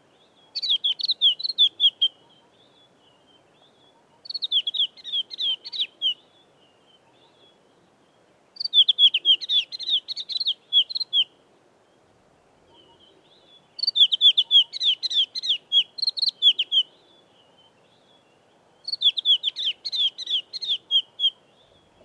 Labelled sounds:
White-browed Scrub Robin (Cercotrichas leucophrys)
- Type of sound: song